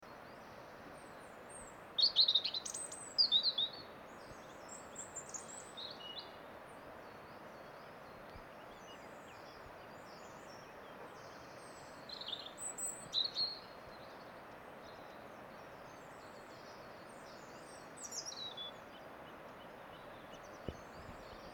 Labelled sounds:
European Robin (Erithacus rubecula)
- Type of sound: song
- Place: Sierra de Béjar (near Candelario), Salamanca, Castilla y León, Spain
- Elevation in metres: 1240
- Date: 2022-03-31 11:30